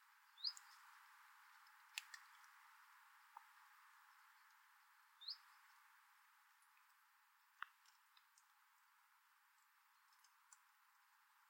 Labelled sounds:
Yellowhammer (Emberiza citrinella)